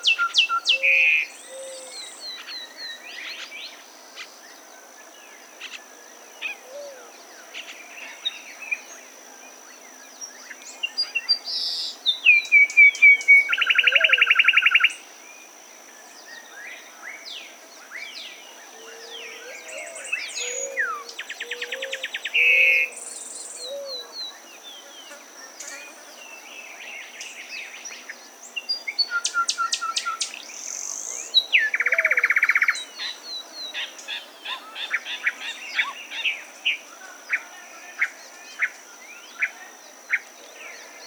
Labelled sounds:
Banded Wren (Thryophilus pleurostictus)